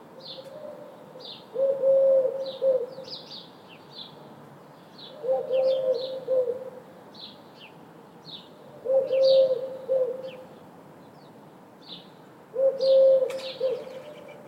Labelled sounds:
Eurasian Collared Dove (Streptopelia decaocto)
- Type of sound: song